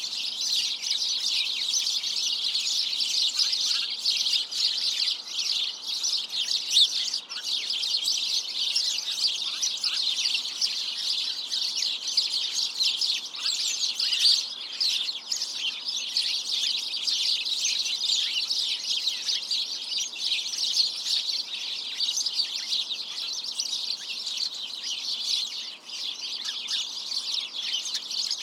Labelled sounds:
House Sparrow (Passer domesticus)